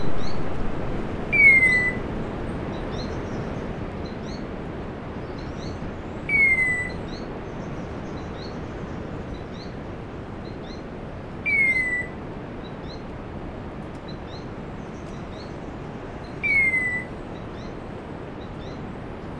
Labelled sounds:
Rufous-faced Antpitta (Grallaria erythrotis)
- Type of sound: call
- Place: Keara, La Paz, BO, Bolivia
- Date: 2006-05-10